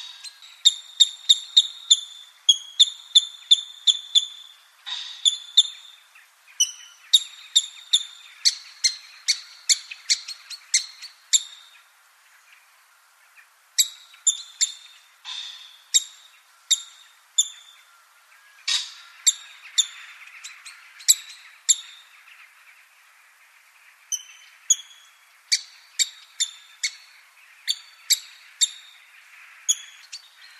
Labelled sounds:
Water Rail (Rallus aquaticus)
- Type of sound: call
- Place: Laarne, East Flanders, Flemish Region, Belgium
- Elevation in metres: 10
- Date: 2006-10-30 15:00
- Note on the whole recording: Locatie: Kalkense Meersen, Molenmeers, oude scheldearm met rietvegetatie